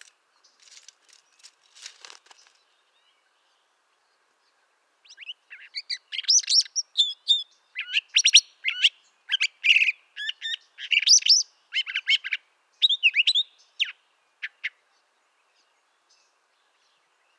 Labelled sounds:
Curve-billed Thrasher (Toxostoma curvirostre)
- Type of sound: song